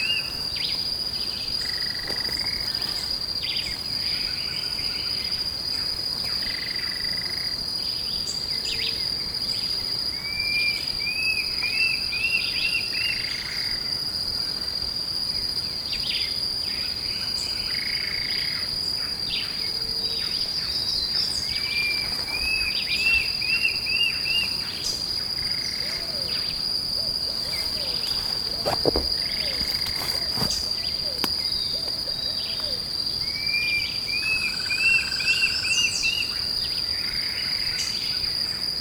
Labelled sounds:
Tufted Antshrike (Mackenziaena severa)
- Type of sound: song